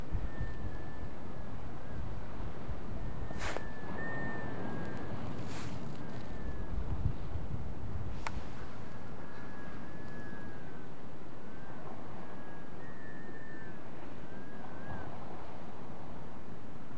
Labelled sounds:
Black Scoter (Melanitta americana)
- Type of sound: song
- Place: East Point, tip, Kings County, Prince Edward Island, Canada
- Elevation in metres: 0
- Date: 2020-03-29 07:11
- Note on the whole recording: From shore in spring, surf and wind in background